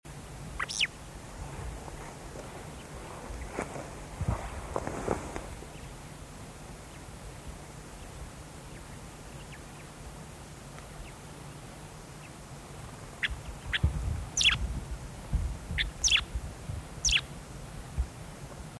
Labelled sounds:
Papuan Grassbird (Cincloramphus macrurus)
- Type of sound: call
- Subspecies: alpinus
- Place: nr Lake Habbema, Snow Mountains, Papua, Indonesia
- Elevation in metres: 3350
- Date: 2002-06-27 09:00
- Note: above the lake